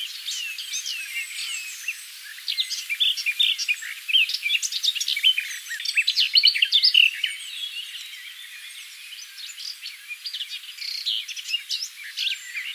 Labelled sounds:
Garden Warbler (Sylvia borin)
- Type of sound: song